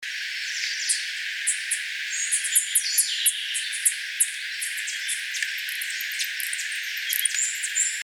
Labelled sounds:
Blue-necked Tanager (Stilpnia cyanicollis)
- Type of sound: song
- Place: Aguas Calientes, Cuzco, Peru
- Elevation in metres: 2000
- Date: 2011-11-19 08:30